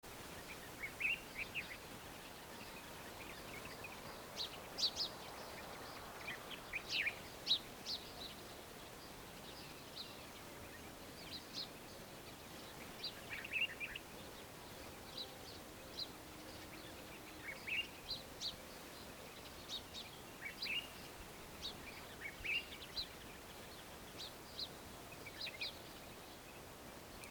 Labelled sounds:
White-spectacled Bulbul (Pycnonotus xanthopygos)
- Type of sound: call
- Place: Madinatal Umran, Al Ahsa, Eastern Province, Saudi Arabia
- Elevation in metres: 130
- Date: 2021-04-02 07:30